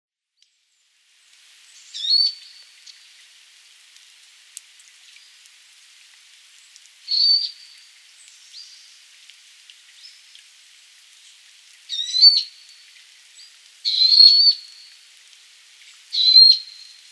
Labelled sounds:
Water Rail (Rallus aquaticus)
- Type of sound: Begging call
- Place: De Pomp, Lauwersmeer, Netherlands
- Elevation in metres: 0
- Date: 2012-08-22 09:00